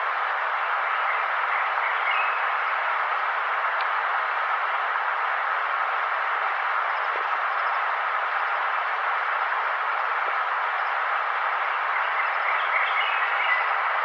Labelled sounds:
Scott's Oriole (Icterus parisorum)
- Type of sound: song
- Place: Palm Canyon, Kofa Mountains, Kofa National Wildlife Refuge, Yuma County, Arizona, United States
- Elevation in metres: 750
- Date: 2015-07-04 08:30